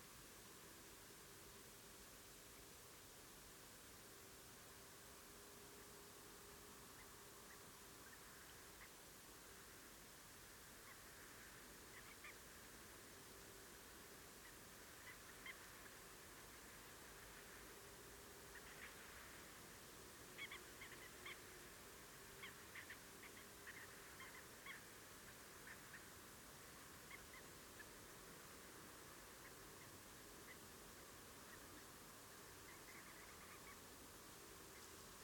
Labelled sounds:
Bar-tailed Godwit (Limosa lapponica)